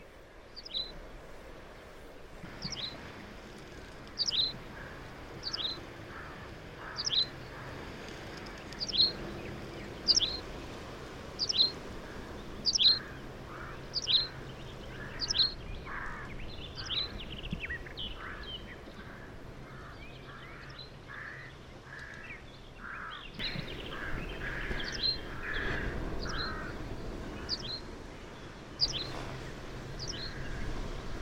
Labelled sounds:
Tawny Pipit (Anthus campestris)
- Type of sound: call, song
- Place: Simrishamn N, Simrishamn Municipality, Skåne County, Sweden
- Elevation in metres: 10
- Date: 2022-06-13 13:30